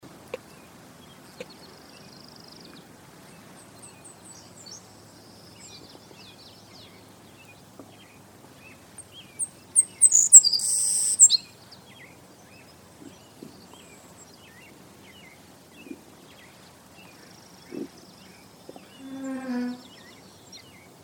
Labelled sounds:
Savannah Sparrow (Passerculus sandwichensis)
- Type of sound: song
- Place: Sequim, Clallam County, Washington, United States
- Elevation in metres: 30
- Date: 2018-06-04 10:00